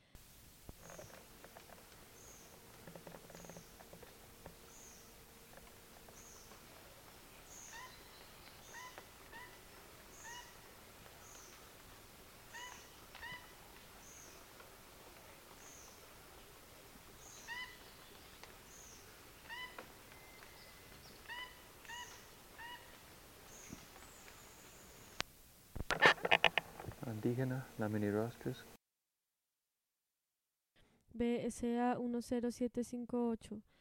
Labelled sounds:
Plate-billed Mountain Toucan (Andigena laminirostris)
- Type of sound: song
- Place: Nariño, Mallama, Reserva Natural La Planada, Al sur de Ricaurte, Colombia
- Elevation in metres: 1800
- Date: 1991-06-18